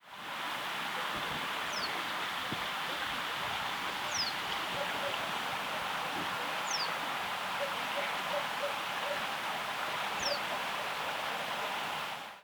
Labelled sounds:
Common Reed Bunting (Emberiza schoeniclus)
- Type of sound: flight call
- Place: Vermiosa, Figueira de Castelo Rodrigo, Guarda, Portugal
- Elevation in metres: 650
- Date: 2021-01-14 17:00
- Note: High-pass 1000hz Noise-reduction -5db Normalized -10db